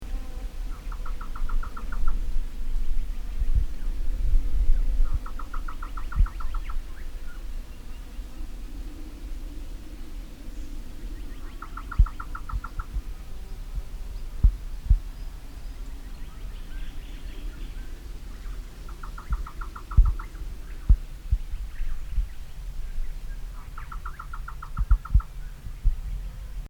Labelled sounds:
White-eared Honeyeater (Nesoptilotis leucotis)
- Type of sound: song
- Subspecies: leucotis
- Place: Mogo Creek, Yengo National Park, New South Wales, Australia
- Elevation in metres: 240
- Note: Less common song of this species